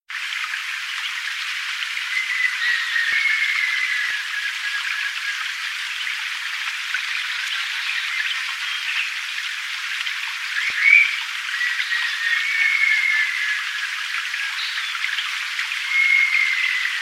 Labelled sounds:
Montezuma Quail (Cyrtonyx montezumae)
- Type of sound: call, song
- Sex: male
- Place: Forest Rd. 42/Cave Creek upstream from SWRS, Chiricahua Mountains, Cochise County, Arizona, United States
- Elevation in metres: 1700
- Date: 2012-05-21 11:00